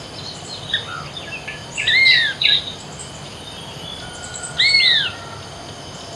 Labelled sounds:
Black-and-yellow Broadbill (Eurylaimus ochromalus)
- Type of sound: call
- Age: adult
- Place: Peninsular Malaysia (near Tanjung Rambutan), Negeri Perak, Malaysia
- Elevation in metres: 170
- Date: 2020-07-06 09:00
- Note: Apart from the classical calls, there are a number of other calls that the birds make. This is a recording of the of a mewing-like call